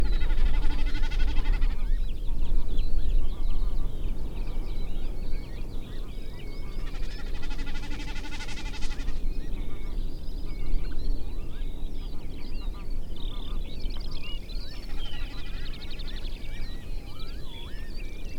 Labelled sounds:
Common Snipe (Gallinago gallinago)
- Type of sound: song
- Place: Argyll and Bute, Scotland, United Kingdom
- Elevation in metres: 0
- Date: 2018-05-23 07:52
- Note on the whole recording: Snipe drumming ... not filtered ... parabolic ... background noise